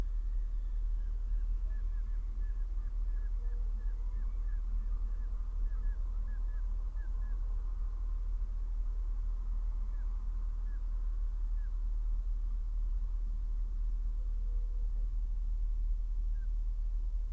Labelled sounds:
Common Scoter (Melanitta nigra)
- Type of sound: nocturnal flight call
- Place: Great Britain, North Yorkshire, England, United Kingdom
- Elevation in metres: 30
- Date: 2020-05-10 22:30